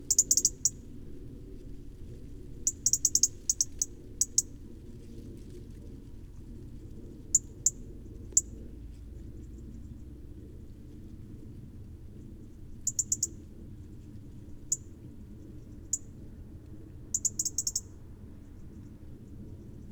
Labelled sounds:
European Robin (Erithacus rubecula)
- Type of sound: call
- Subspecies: melophilus
- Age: adult
- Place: Ryedale District (near Helperthorpe), North Yorkshire, England, United Kingdom
- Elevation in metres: 80
- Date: 2020-09-30 06:16
- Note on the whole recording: Robin call ... dpa 4060s in parabolic to MixPre3 ... not edited ... background noise